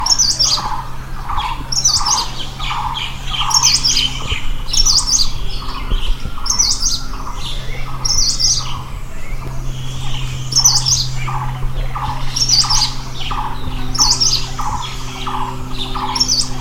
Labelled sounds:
Grey-hooded Warbler (Phylloscopus xanthoschistos)
- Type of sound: call
- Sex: male
- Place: Kathmandu - Gokarna Forest Resort, Nepal
- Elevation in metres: 1400
- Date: 2018-04-07 08:30
- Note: The forest was full of the Grey-headed Warbler. And all of them had food in their bill. I saw the bird in all the places I visited in the Kathmandu Valley. And all the same, with food in their mouth. And it was not food for any babies as the bird was jumping between the same branches all the time, so my guess is that it was a breeding call for a mate and the food was to impress a future mate Picture 1 Any ideas? April and it was almost impossible to make recordings in Nepal due to the Blue-throated Barbet that we can hear on the recording, going on and on